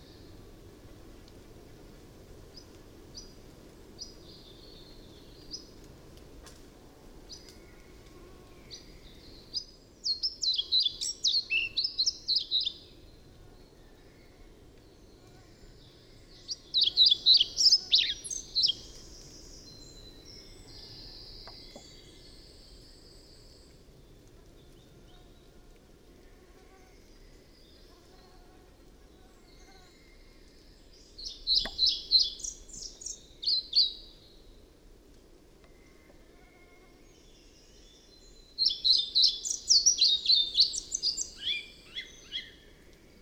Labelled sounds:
European Pied Flycatcher (Ficedula hypoleuca)
- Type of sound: song